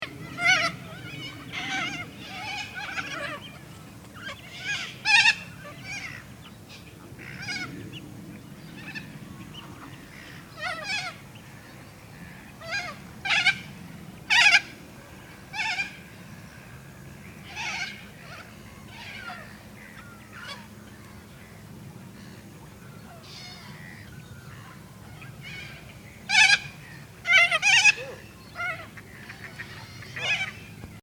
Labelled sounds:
Little Corella (Cacatua sanguinea)
- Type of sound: call
- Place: Australia Lake Joondalup, Western Australia, Australia
- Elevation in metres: 20
- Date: 2012-02-18 06:44